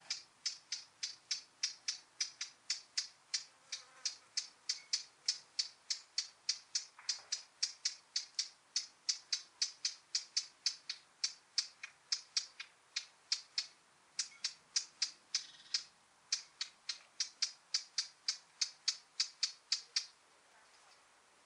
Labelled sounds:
Eurasian Blackcap (Sylvia atricapilla)
- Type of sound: alarm call, call
- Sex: male
- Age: adult
- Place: Korntal-Münchingen, near Ludwigsburg, Germany
- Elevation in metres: 300
- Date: 2016-09-11 16:00